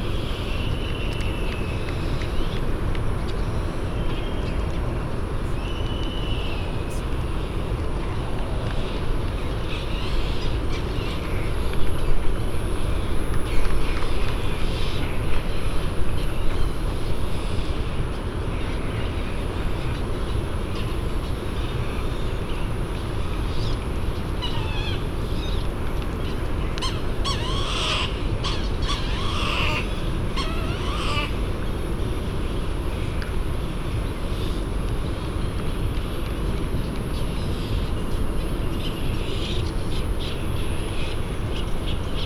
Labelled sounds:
Bonin Petrel (Pterodroma hypoleuca)